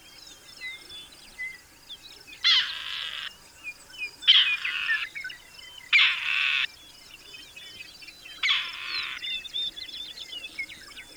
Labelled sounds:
Grey Partridge (Perdix perdix)
- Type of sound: song